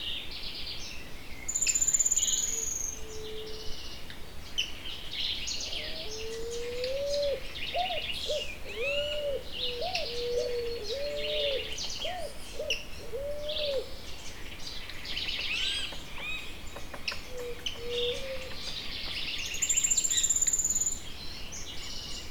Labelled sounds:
White-barred Piculet (Picumnus cirratus)
- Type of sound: song
- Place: Victoria, Entre Ríos, Argentina
- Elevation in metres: 10
- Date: 2022-10-16 10:37